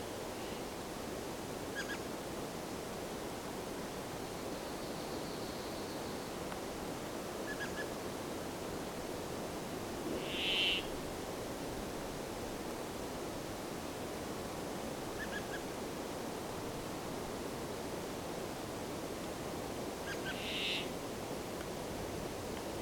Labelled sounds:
Brambling (Fringilla montifringilla)